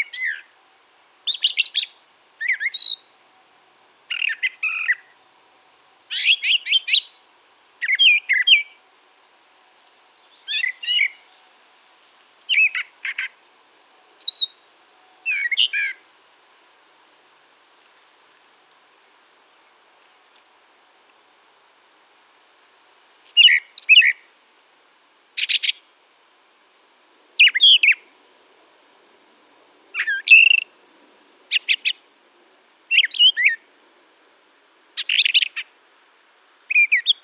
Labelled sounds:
Brown Thrasher (Toxostoma rufum)
- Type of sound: song